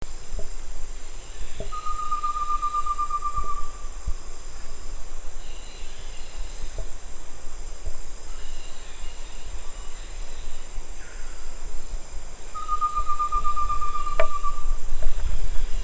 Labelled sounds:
Amazonian Pygmy Owl (Glaucidium hardyi)
- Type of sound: song
- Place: Ramal Seringal Cachoeira, Xapuri, Acre, Brazil
- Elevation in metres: 260
- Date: 2013-06-24 18:30